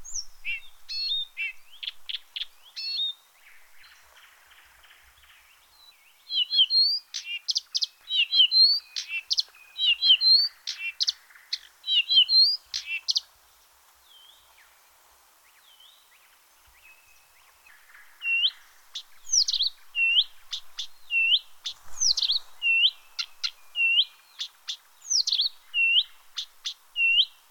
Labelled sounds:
Blyth's Reed Warbler (Acrocephalus dumetorum)